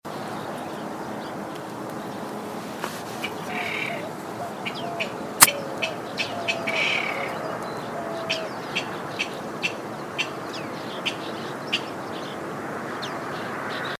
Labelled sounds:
Ridgway's Rail (Rallus obsoletus)
- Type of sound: call
- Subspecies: yumanensis
- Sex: female
- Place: Yuma East Wetlands, Yuma, Arizona, United States
- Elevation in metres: 40
- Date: 2016-05-23 06:00
- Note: About 20' away on edge of fairly dense marsh. Male and presumed juveniles nearby. The call did not appear to be in response to my presence but it's hard to be sure. Amplified with Audacity